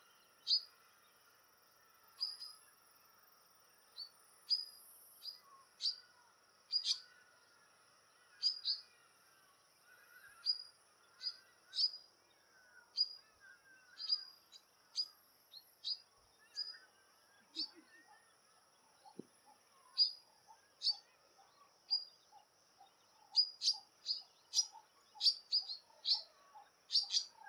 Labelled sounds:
Anteater Chat (Myrmecocichla aethiops)
- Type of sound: alarm call
- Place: Enashipai, Karagita, Nakuru County, Kenya
- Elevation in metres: 1900
- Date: 2015-10-18 18:30
- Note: Alarm call in response to a cat moving nearby